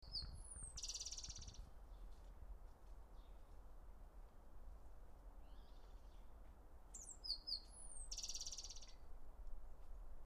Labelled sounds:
Collared Towhee (Pipilo ocai)
- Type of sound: song
- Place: La Cumbre, Oaxaca, Mexico
- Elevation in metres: 2800
- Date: 2006-02-18 10:00